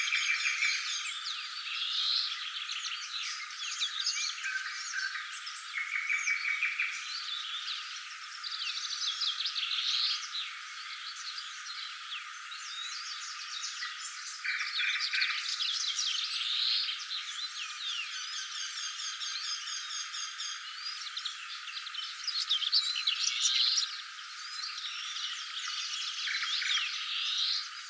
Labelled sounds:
Eurasian Wryneck (Jynx torquilla)
- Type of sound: call